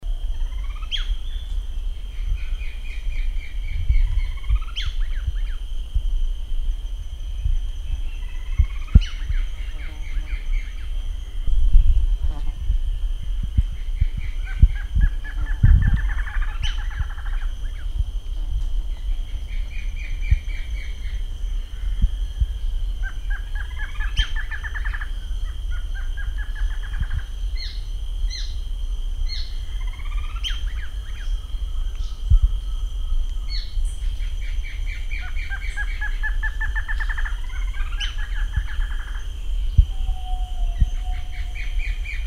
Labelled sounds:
Greyish Mourner (Rhytipterna simplex)
- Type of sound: song
- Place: Marliéria, Marliéria, Minas Gerais, Brazil
- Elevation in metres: 800
- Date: 2015-09-07 09:00